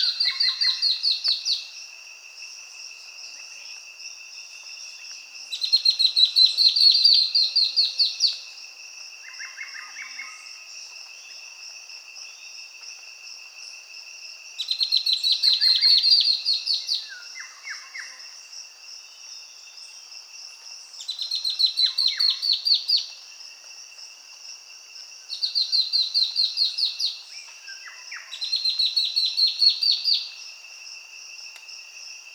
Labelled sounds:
Black-throated Antbird (Myrmophylax atrothorax)
- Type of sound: song